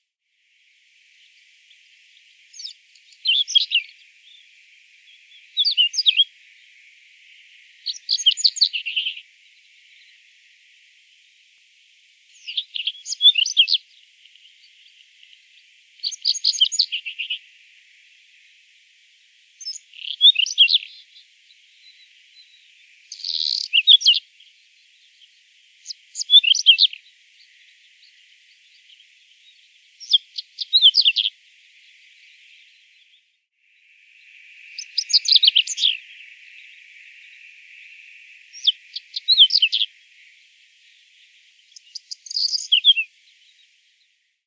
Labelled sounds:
Whinchat (Saxicola rubetra)
- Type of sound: song